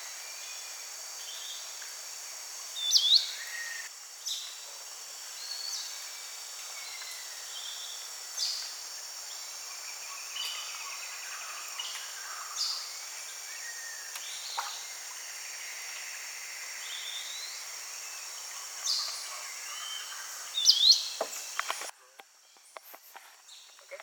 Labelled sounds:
Forest Elaenia (Myiopagis gaimardii)
- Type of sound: call
- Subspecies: gaimardii
- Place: Pañacocha (near El Retiro), Shushufindi, Sucumbíos, Ecuador
- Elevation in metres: 220
- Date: 2023-06-28 08:00